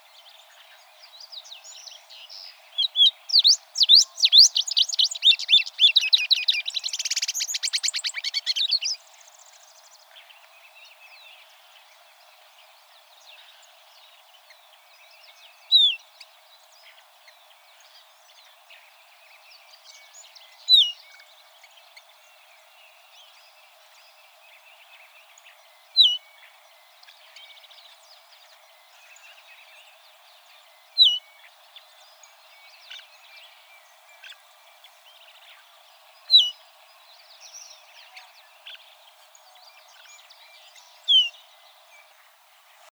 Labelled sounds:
Tropeiro Seedeater (Sporophila beltoni)
- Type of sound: song